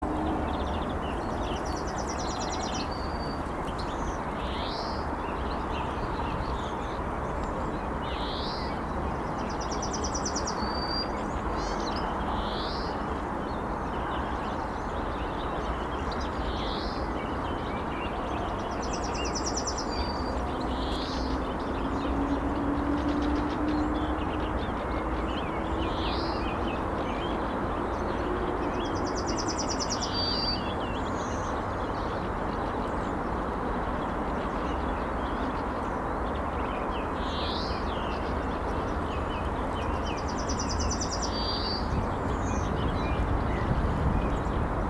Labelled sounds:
Yellowhammer (Emberiza citrinella)
- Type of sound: song
- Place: Cheboksary, gorod Cheboksary, Республика Чувашская - Чувашия, Russian Federation
- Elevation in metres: 190
- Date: 2020-04-15 09:30